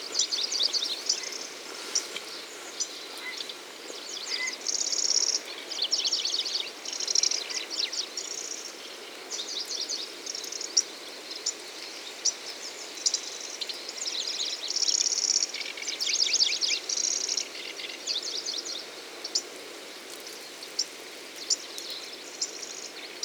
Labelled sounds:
Pallas's Grasshopper Warbler (Helopsaltes certhiola)
- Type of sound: alarm call, call
- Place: Kabansky District, Buryatiya Republits, Russian Federation
- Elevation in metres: 460
- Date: 2019-06-23 05:00